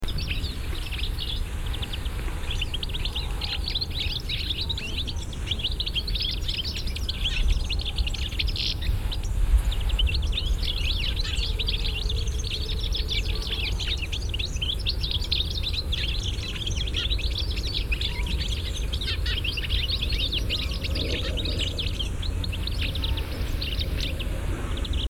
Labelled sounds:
European Goldfinch (Carduelis carduelis)
- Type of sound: call
- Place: Hjälstaviken, Uppland, Sweden
- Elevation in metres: 0
- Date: 1991-10-02 10:25